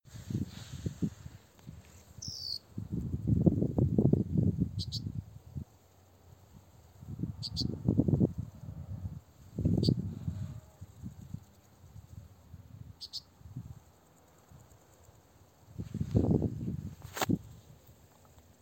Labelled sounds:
Corn Bunting (Emberiza calandra)
- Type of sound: alarm call
- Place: Cuenca Alta del Manzanares (near Colmenar Viejo), Madrid, Comunidad de Madrid, Spain
- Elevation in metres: 1000
- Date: 2020-06-05 20:11